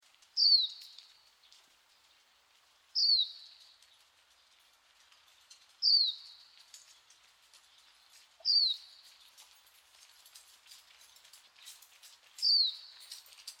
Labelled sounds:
Chestnut-flanked White-eye (Zosterops erythropleurus)
- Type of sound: call
- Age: adult
- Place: 康桥公园, Panjin, Liaoning, China
- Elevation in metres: 0
- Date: 2023-09-21 05:56